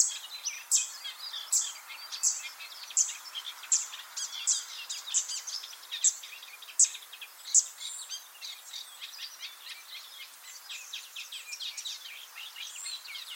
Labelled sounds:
Eurasian Reed Warbler (Acrocephalus scirpaceus)
- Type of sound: song